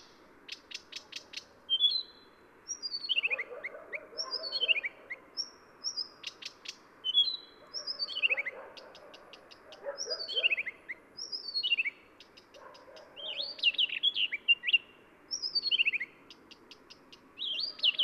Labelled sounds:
Blyth's Reed Warbler (Acrocephalus dumetorum)
- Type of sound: song